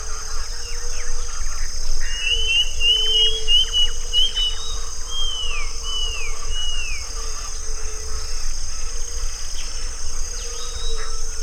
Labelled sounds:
Striped Cuckoo (Tapera naevia)
- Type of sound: song
- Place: Estancia Capinzal, Bolivia
- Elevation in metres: 140
- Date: 2015-08-30 07:35
- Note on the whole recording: There appear to be two birds vocalizing simultaneously. In a reedy marsh bordered by forest